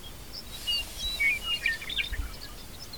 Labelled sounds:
Western Meadowlark (Sturnella neglecta)
- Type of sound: song
- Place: Cone Mtn BBS, Las Animas County, Colorado, United States
- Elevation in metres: 1700
- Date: 2018-06-21 05:10